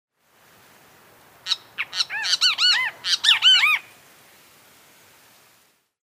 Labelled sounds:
Great Kiskadee (Pitangus sulphuratus)
- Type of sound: call
- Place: Laguna Atascosa NWR, Cameron Co., Texas, United States
- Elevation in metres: 0
- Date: 2016-12-19 09:33
- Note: two together on wire